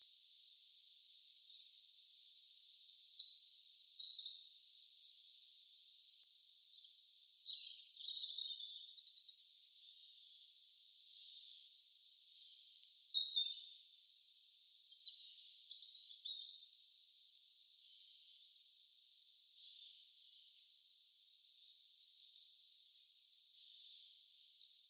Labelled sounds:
Common Kingfisher (Alcedo atthis)